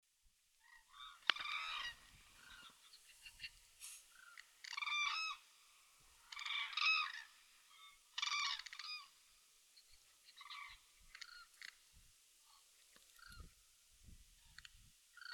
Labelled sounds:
Hooded Crane (Grus monacha)
- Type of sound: call
- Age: adult
- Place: Chong Ming Dong Tan NR, China
- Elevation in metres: 0
- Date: 2023-02-11 14:08